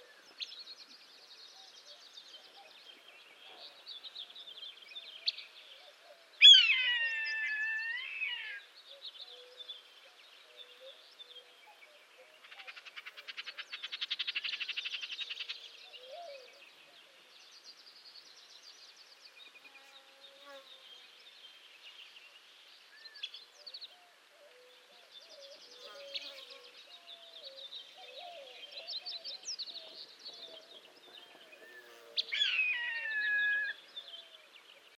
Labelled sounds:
Red-tailed Hawk (Buteo jamaicensis)
- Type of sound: call